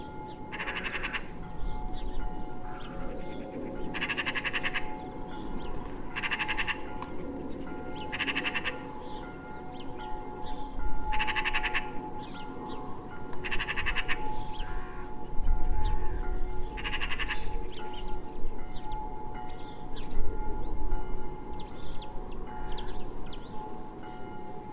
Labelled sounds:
Eurasian Magpie (Pica pica)
- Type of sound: call
- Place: Region Hannover (near Uetze), Niedersachsen, Germany
- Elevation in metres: 60
- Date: 2021-02-12 08:55